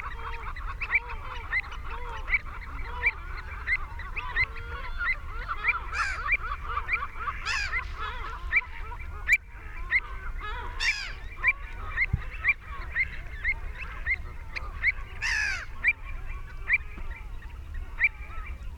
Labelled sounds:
Pied Avocet (Recurvirostra avosetta)
- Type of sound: call